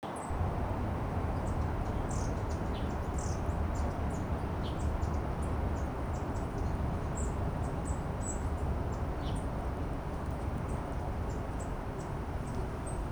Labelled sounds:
Black-throated Bushtit (Aegithalos concinnus)
- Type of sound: song
- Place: Shanghai, Shang Hai Shi, China
- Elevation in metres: 10
- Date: 2023-01-15 13:43